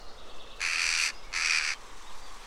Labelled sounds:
Western Jackdaw (Coloeus monedula)
- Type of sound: alarm call
- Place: Fronsac, Haute-Garonne, Occitanie, France
- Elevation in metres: 500
- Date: 2020-06-23 11:59